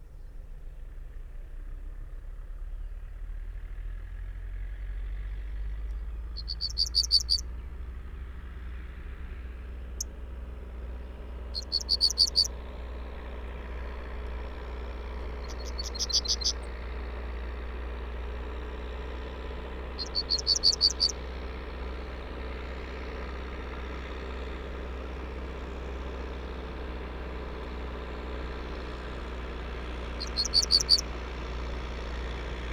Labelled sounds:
Yellowhammer (Emberiza citrinella)